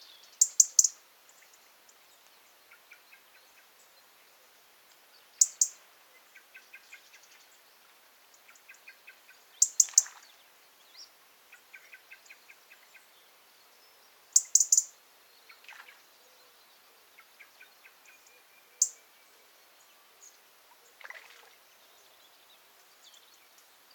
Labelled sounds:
European Robin (Erithacus rubecula)
- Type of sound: call